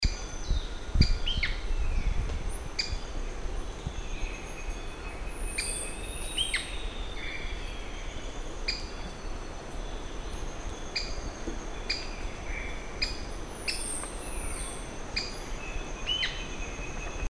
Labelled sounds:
Amazonian Royal Flycatcher (Onychorhynchus coronatus)
- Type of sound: song
- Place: Parauapebas, Para, Brazil
- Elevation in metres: 650
- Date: 2012-03-03 08:30